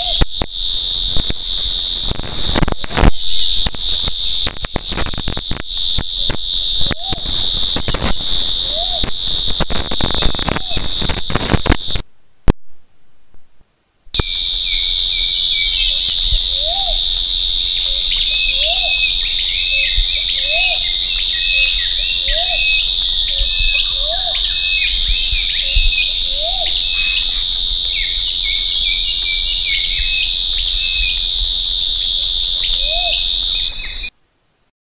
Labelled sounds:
Philippine Cuckoo-Dove (Macropygia tenuirostris)
- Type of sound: song